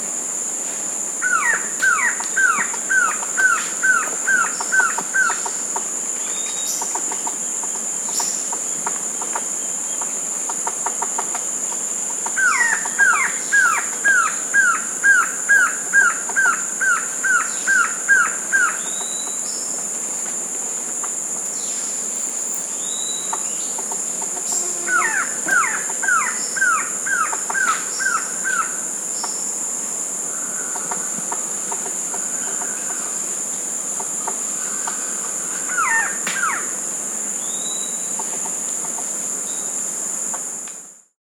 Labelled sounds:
Glossy Antshrike (Sakesphorus luctuosus)